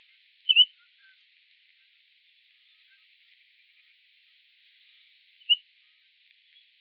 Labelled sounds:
Spotted Redshank (Tringa erythropus)
- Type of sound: call
- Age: juvenile
- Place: Middleton Lakes RSPB, Staffordshire, England, United Kingdom
- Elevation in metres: 60
- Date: 2020-08-13 09:00
- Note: Recording enhanced using high & low pass filters and noise reduction